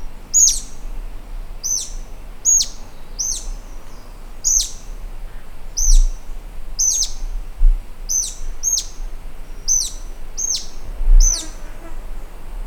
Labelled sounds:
Grey-bellied Spinetail (Synallaxis cinerascens)